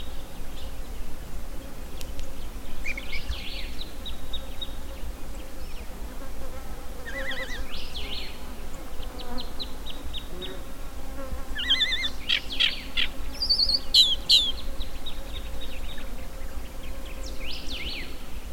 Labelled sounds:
Chalk-browed Mockingbird (Mimus saturninus)
- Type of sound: song